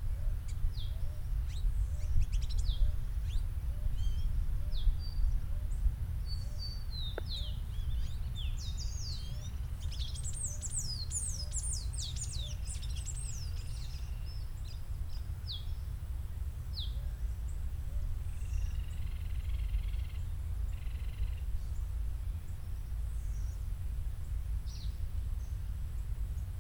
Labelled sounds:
Palm Tanager (Thraupis palmarum)
- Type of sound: song